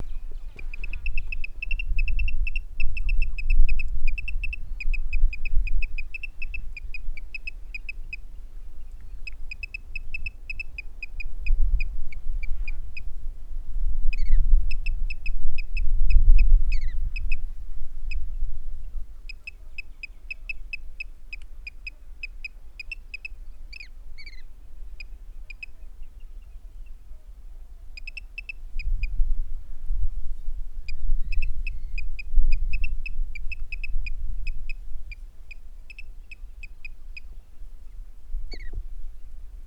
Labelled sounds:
Olive Bee-eater (Merops superciliosus)
- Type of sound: call
- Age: adult
- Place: Ampijoroa Station, Ankarafonsika NP, Mahajanga Prov., Madagascar
- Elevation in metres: 70
- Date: 2020-12-20 11:10